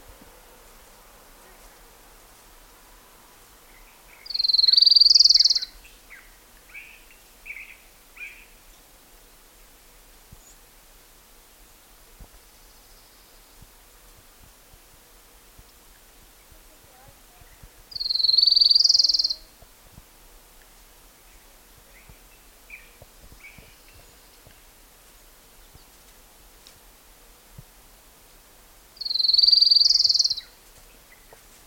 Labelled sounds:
Orange-crowned Warbler (Leiothlypis celata)
- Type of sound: song
- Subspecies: lutescens
- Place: Lake Berryessa Monticello Dam, Napa County, California, United States
- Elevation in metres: 150
- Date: 2017-03-19 09:00